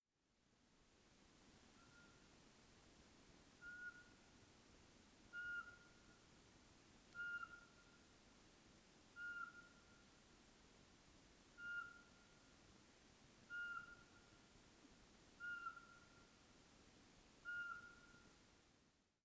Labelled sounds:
Eurasian Pygmy Owl (Glaucidium passerinum)
- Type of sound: song
- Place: Gmina Dubeninki (near Boczki), Gołdap County, Warmian-Masurian Voivodeship, Poland
- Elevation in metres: 200
- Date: 2020-12-26 07:00
- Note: Spruce forest. Autonomous recorder (AudioMoth)